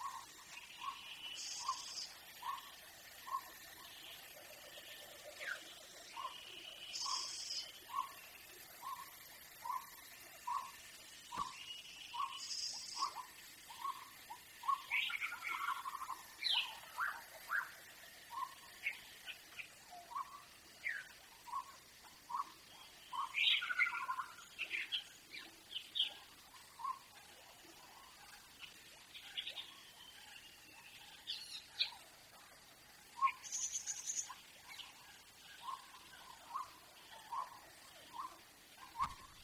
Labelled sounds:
Chestnut-rumped Babbler (Stachyris maculata)